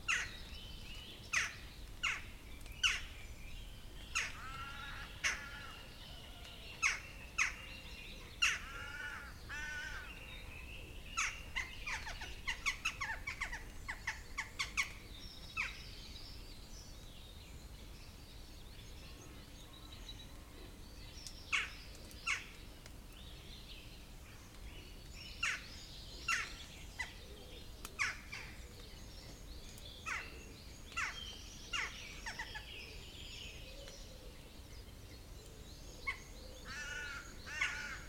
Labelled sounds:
Western Jackdaw (Coloeus monedula)